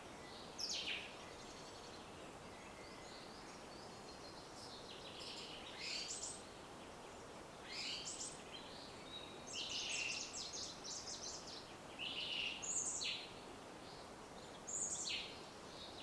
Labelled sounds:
Song Thrush (Turdus philomelos)
- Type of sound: song